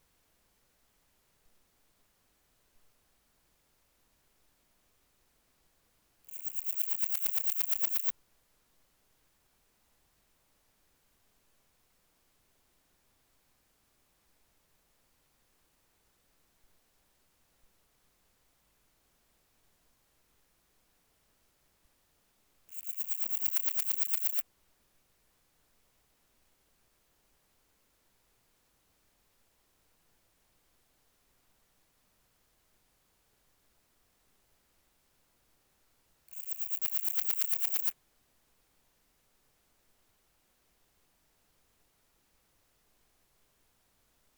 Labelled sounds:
Chelmos Greek Bush-cricket (Parnassiana chelmos)
- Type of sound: calling song
- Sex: male
- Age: adult
- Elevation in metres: 2000
- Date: 2011-08-25
- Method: studio recording
- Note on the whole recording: original filename: PACH1119.wav, original species name: P. c. chelmos, Tier in kleinem Drosophilaglas, Mikro darin; Ausschnitt aus 90 min-Nachtaufnahme